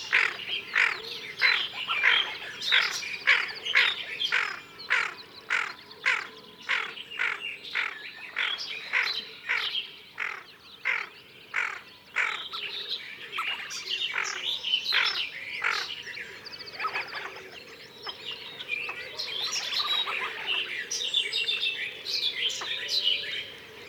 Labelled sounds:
Tufted Duck (Aythya fuligula)
- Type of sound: call